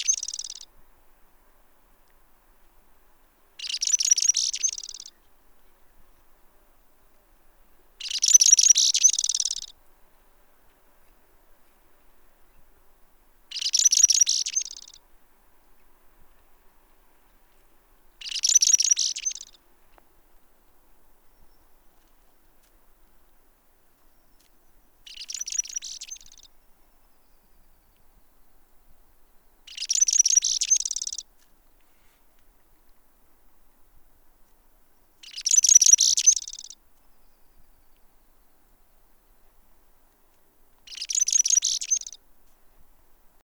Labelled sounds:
Black-throated Flowerpiercer (Diglossa brunneiventris)
- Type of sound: song